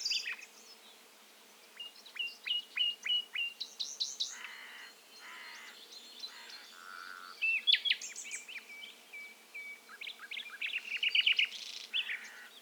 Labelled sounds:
Common Nightingale (Luscinia megarhynchos)
- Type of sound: song